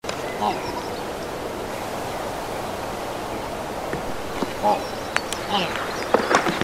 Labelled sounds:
Australasian Bittern (Botaurus poiciloptilus)
- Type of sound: flight call
- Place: Tokaanu, Taupo District, Waikato, New Zealand
- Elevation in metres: 360
- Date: 2014-11-08 07:30
- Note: Three birds called in flight above a reedbed. The calls are of two different birds flying over my head in a space of about 20 seconds, editted together